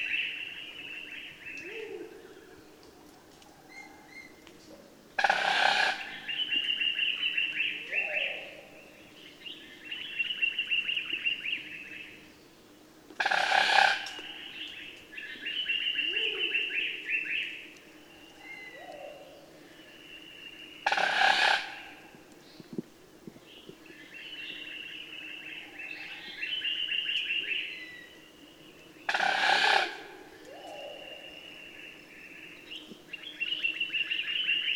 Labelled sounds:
African Broadbill (Smithornis capensis)
- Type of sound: wingnoise